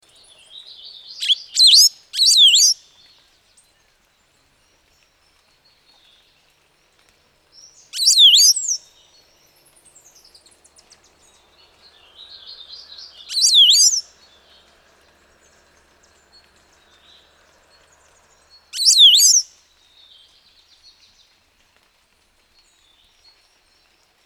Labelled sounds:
Black-cowled Saltator (Saltator nigriceps)
- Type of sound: song
- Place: Reserva Bosque Hanne, Utuana, Loja, Ecuador
- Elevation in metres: 2400
- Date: 2013-01-25 07:00
- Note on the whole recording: natural vocalization; songs from a bird perched on top of a tall tree at the border between somewhat stunted forest and a large pasture with some brush and pine trees